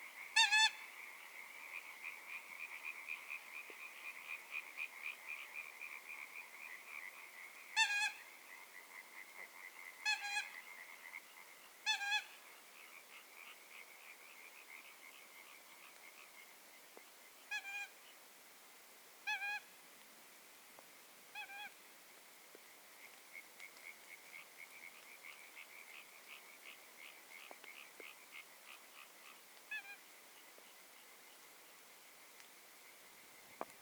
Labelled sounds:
Eurasian Coot (Fulica atra)